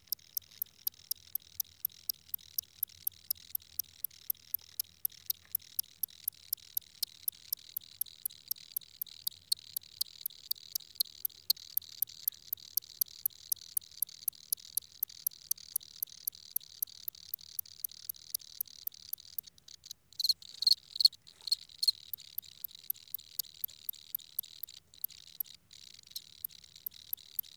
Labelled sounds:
Field Cricket (Gryllus campestris)
- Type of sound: courtship song